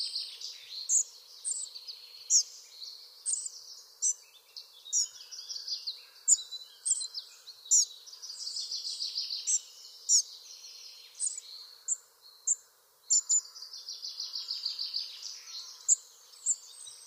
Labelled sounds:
Spotted Flycatcher (Muscicapa striata)
- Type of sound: song